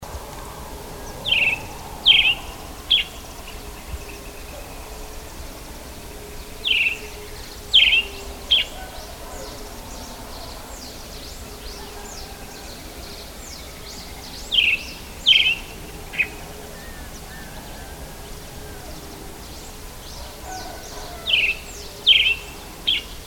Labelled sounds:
Creamy-bellied Thrush (Turdus amaurochalinus)
- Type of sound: song
- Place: Tucumán: Quilmes road, Argentina
- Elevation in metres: 1777
- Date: 2019-11-05 06:13
- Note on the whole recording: Possibly the same individual as recorded earlier same morning